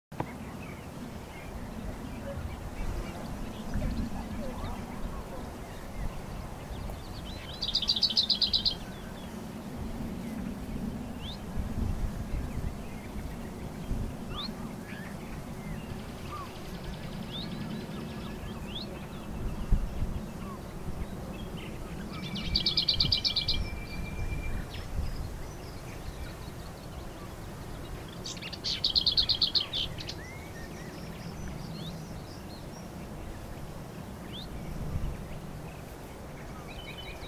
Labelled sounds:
Lesser Whitethroat (Curruca curruca)
- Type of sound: song
- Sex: male
- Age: adult
- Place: IJmuiden, Velsen, Noord-Holland, Netherlands
- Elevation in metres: 0
- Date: 2011-05-25 09:00